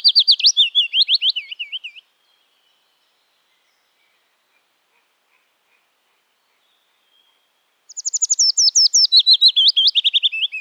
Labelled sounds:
Willow Warbler (Phylloscopus trochilus)
- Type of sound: song